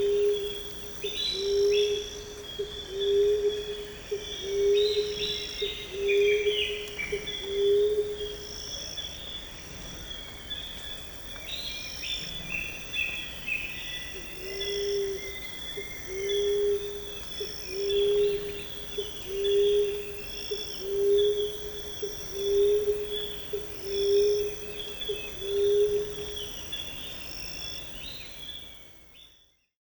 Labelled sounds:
Common Emerald Dove (Chalcophaps indica)
- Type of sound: song